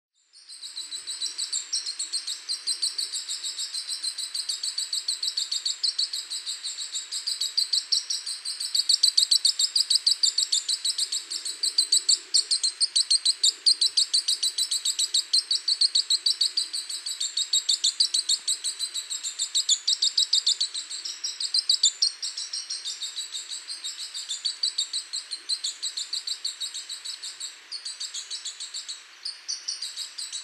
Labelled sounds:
Thorn-tailed Rayadito (Aphrastura spinicauda)
- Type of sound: call
- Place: Reserva Nacional Altos de Lircay, VII Región, Chile
- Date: 2018-11-30 20:00